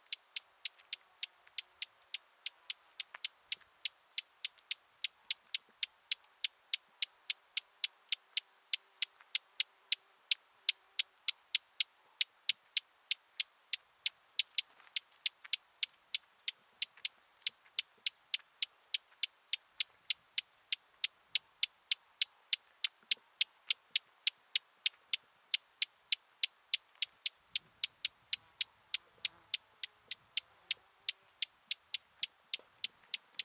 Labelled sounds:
Dusky Warbler (Phylloscopus fuscatus)